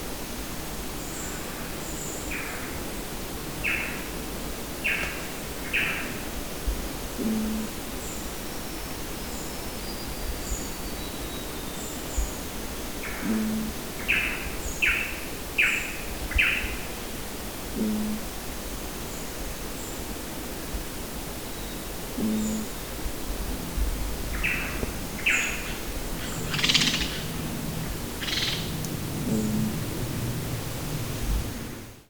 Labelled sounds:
Red-ruffed Fruitcrow (Pyroderus scutatus)
- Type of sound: call